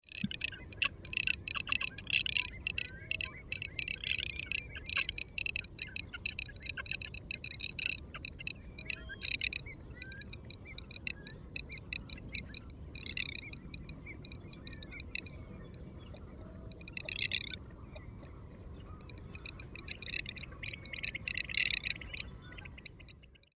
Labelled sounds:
Garganey (Spatula querquedula)
- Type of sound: call, song
- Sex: male
- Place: Illmitz, Neusiedl am See, Burgenland, Austria
- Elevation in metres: 120
- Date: 2019-03-22 06:30
- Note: Five males courting a female